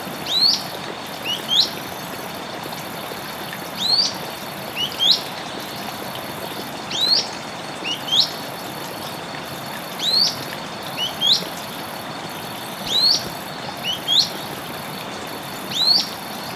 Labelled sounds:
Ochre-cheeked Spinetail (Synallaxis scutata)
- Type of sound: song